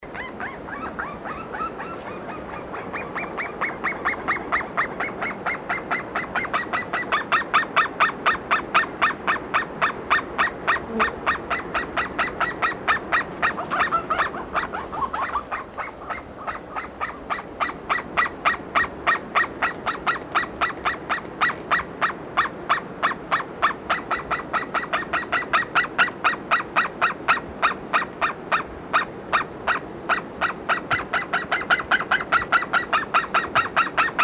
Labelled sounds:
Bearded Guan (Penelope barbata)
- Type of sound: alarm call, flight call
- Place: Zamora-Chinchipe: Ventanilla, Reserva Tapichalaca, Ecuador
- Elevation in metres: 2750
- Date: 2005-08-30 10:30
- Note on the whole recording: 5 birds, last calls given in flight. Upper montane forest